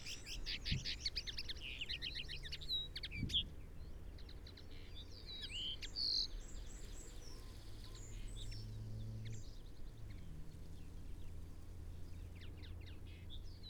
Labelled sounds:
Common Linnet (Linaria cannabina)
- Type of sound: song
- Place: Ryedale District (near Weaverthorpe), North Yorkshire, England, United Kingdom
- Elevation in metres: 110
- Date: 2017-03-22 05:53